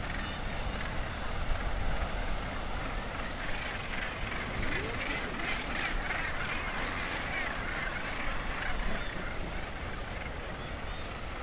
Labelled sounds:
Northern Gannet (Morus bassanus)